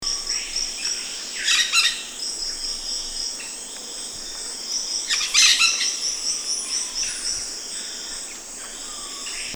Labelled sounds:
Santarem Parakeet (Pyrrhura amazonum)
- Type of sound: canto
- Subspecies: snethlageae
- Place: Fazenda Santa Carmen - MD, Porto Velho-RO, Rondônia, Brazil
- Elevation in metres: 140
- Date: 2015-11-09 08:50